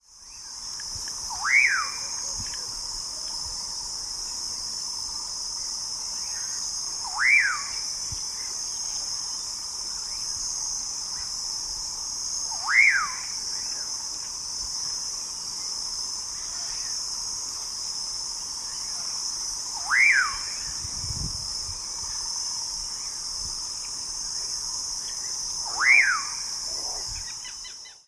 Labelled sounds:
Pauraque (Nyctidromus albicollis)
- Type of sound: song
- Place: Los Llanos, Apure, Venezuela
- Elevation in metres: 90
- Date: 2012-11-30 00:00